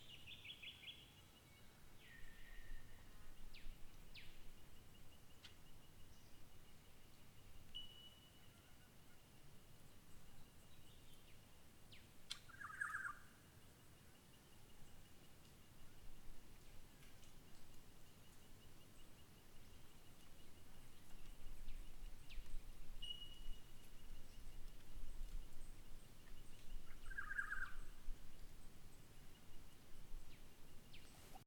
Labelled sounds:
Olive-backed Oriole (Oriolus sagittatus)
- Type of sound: call